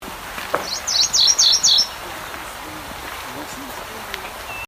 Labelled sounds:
MacGillivray's Warbler (Geothlypis tolmiei)
- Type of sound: song
- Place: Davis Creek Regional Park, Washoe County, Nevada, United States
- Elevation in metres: 1600
- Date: 2017-05-18 08:30